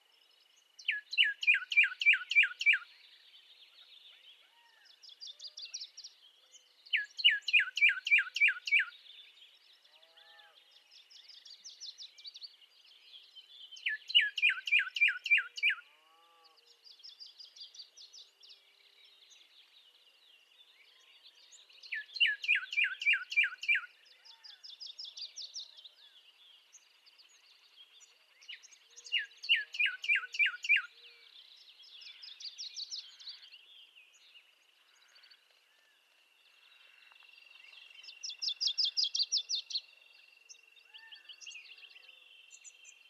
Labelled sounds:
Pyrrhuloxia (Cardinalis sinuatus)
- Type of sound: song